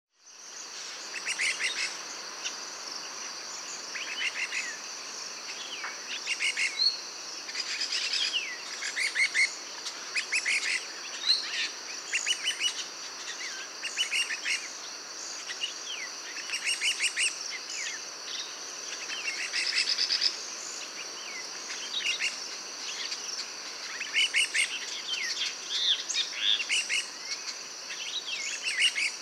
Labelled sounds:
Cardinal Woodpecker (Dendropicos fuscescens)